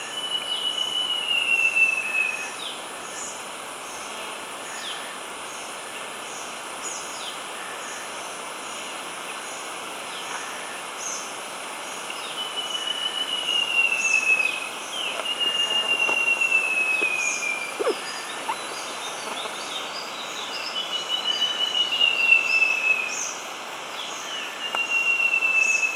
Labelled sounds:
Moustached Babbler (Malacopteron magnirostre)
- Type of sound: song